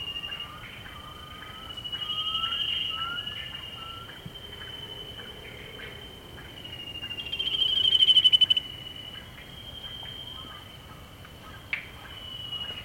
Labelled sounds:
Band-tailed Guan (Penelope argyrotis)
- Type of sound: song